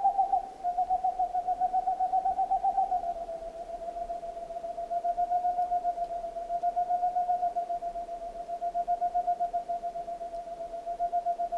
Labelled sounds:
Boreal Owl (Aegolius funereus)